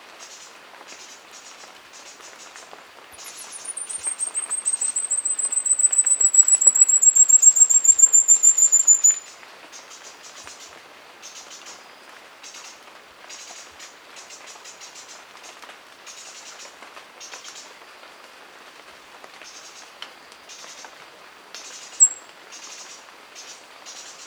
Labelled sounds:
Indigo Flowerpiercer (Diglossa indigotica)